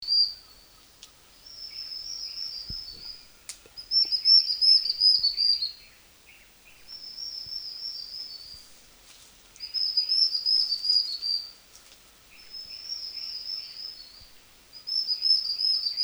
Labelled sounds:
White-bibbed Antbird (Myrmoderus loricatus)
- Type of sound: song
- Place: Itatiaia National Park, hotel Donati, Brazil
- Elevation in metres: 950
- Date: 2018-09-09 08:08